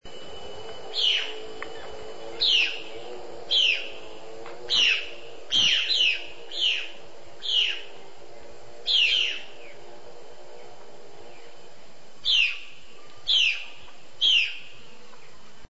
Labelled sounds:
Violaceous Jay (Cyanocorax violaceus)
- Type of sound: song
- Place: Explorer's Inn, Tambopata, Peru